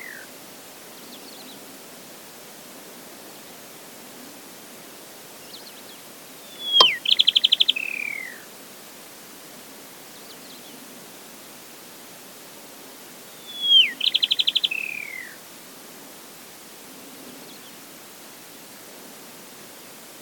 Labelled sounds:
African Rock Pipit (Anthus crenatus)
- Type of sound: song